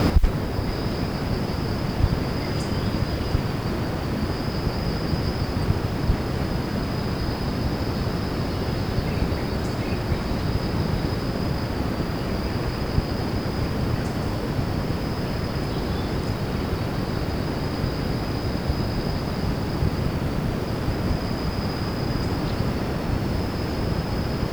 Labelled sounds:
Pink-billed Parrotfinch (Erythrura kleinschmidti)
- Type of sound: call
- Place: Namosi District (near Namosi), Namosi, Central Division, Fiji
- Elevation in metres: 400
- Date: 2002-09-11 12:00
- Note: Calls at 2.61, 9.67, 14.09 (possible double call), 22.24 I did not make this recording. I have had a copy of this record since I first arrived in Fiji, in 2010 - given to me by colleagues at NatureFiji-MareqetiViti. I never knew where or who recorded it. Recently I received an unpublished manuscript about Pink-billed Parrotfinch that includes sonograms in the text and I was able to link the recordings to the accompanying text that identifies the date and location of the record. I hope that this is OK